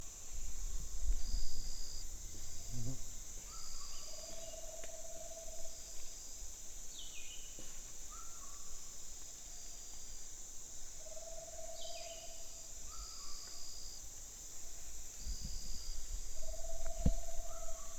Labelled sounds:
Sunda Scimitar Babbler (Pomatorhinus bornensis)
- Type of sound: call
- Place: Tawau Hills Park, Sabah, Malaysia
- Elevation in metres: 280
- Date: 2012-07-13 17:00